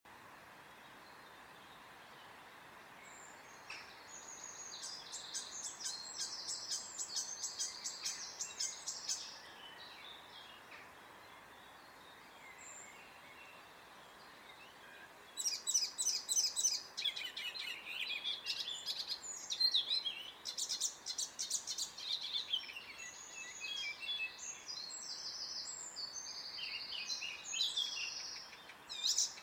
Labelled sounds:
Icterine Warbler (Hippolais icterina)
- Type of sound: song
- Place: Genneper Parken, Eindhoven, Noord-Brabant, Netherlands
- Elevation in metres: 20
- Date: 2020-06-23 07:20
- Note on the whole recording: Without filter